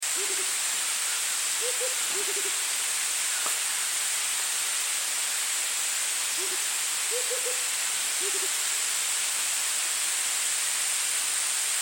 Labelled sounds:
Rufous Motmot (Baryphthengus martii)
- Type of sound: song
- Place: agua clara, Buenaventura, Valle del Cauca, Colombia
- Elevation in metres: 150
- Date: 2018-01-02 10:00
- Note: a couple